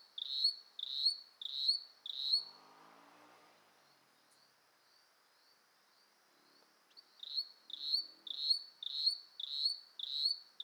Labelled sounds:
Dalat Bush Warbler (Locustella idonea)
- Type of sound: song